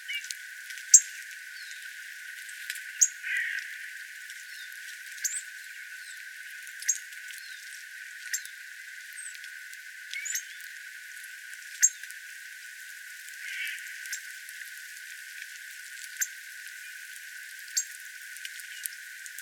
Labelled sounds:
Hawfinch (Coccothraustes coccothraustes)
- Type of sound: call